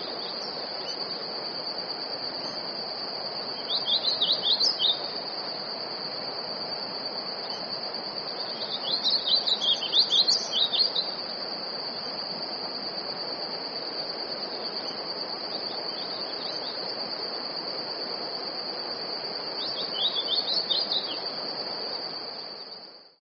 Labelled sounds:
Brown-capped Vireo (Vireo leucophrys)
- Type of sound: song